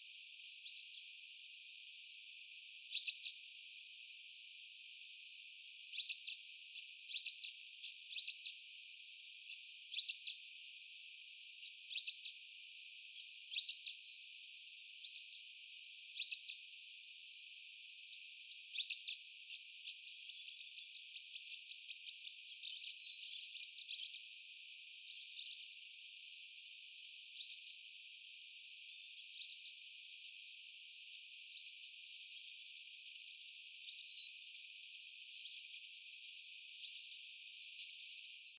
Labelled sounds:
Sulphur-bellied Flycatcher (Myiodynastes luteiventris)
- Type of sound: begging call